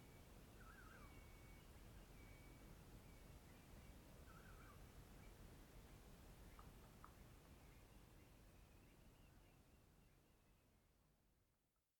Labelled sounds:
Lesser White-fronted Goose (Anser erythropus)
- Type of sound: call
- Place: Mörbylånga Municipality, Kalmar län, Sweden
- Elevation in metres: 10
- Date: 2021-04-21 04:00